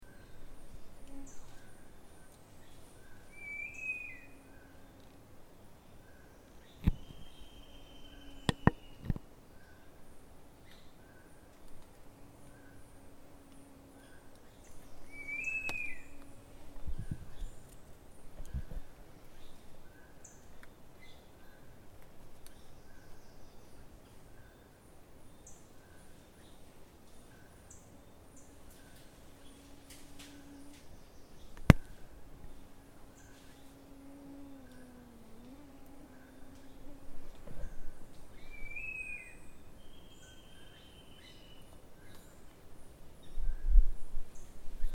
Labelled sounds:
Scaled Fruiteater (Ampelioides tschudii)
- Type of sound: song
- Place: Reserva Forestal Protectora Cuenca Alta Río Mocoa- Campucana Mocoa, Putumayo, Colombia
- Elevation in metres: 1300
- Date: 2014-03-01 07:00